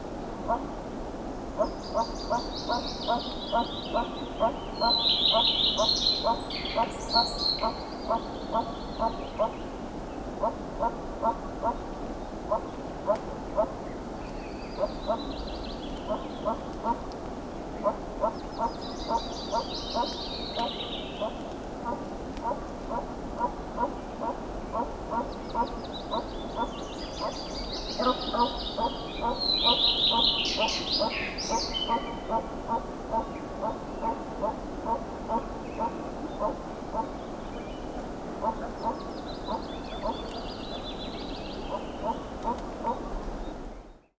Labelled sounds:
Western Capercaillie (Tetrao urogallus)
- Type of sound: call